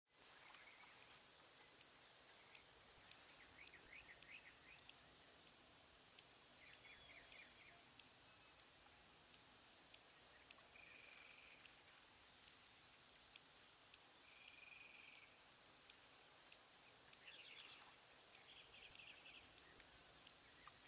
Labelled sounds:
California Towhee (Melozone crissalis)
- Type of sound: call
- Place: Proctor Valley Rd, San Diego County, California, United States
- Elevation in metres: 170
- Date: 2020-03-28 06:17